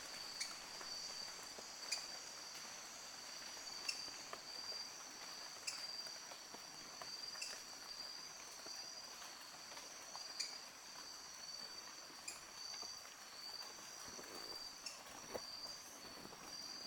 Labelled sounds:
Helmeted Pygmy Tyrant (Lophotriccus galeatus)
- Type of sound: call
- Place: Presidente Figueiredo, Amazonas, Brazil
- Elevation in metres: 160
- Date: 2020-12-25 09:00